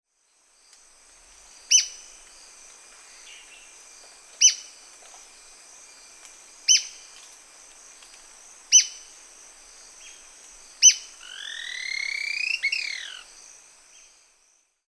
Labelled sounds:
White-crested Spadebill (Platyrinchus platyrhynchos)
- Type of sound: chamado/canto
- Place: Sítio do Seu Esdras - M. Direita, Brazil
- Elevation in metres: 90
- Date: 2018-07-08 11:45